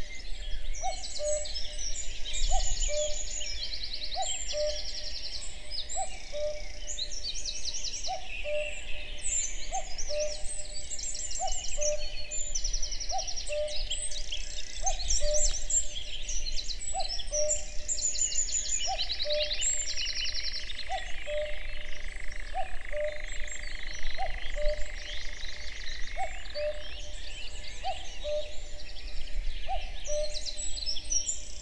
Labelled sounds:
Common Cuckoo (Cuculus canorus)